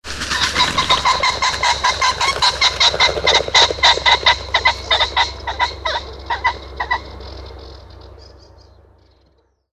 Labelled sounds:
Common Pheasant (Phasianus colchicus)
- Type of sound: flight call
- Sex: male
- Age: adult
- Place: Gmina Baranów (near Baranów), powiat grodziski, Mazowieckie, Poland
- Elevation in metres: 90
- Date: 2022-04-27 20:00